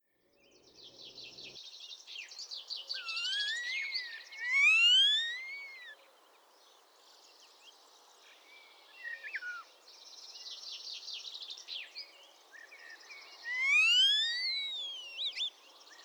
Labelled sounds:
Common Starling (Sturnus vulgaris)
- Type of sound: song
- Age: adult
- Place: Arrondissement de Prades (near Arboussols), Pyrénées-Orientales, Occitanie, France
- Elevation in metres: 600
- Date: 2022-03-19 07:41